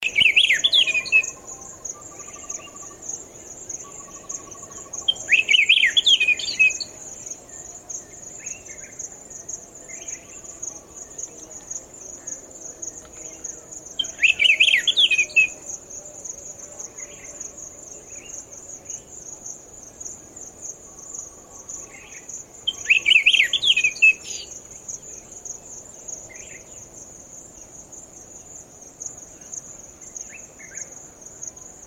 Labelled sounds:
Sombre Greenbul (Andropadus importunus)
- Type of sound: song
- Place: Sandarusi House, Tiwi, Kwale, South Coast, Kenya
- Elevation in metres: 10
- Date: 2012-10-26 07:30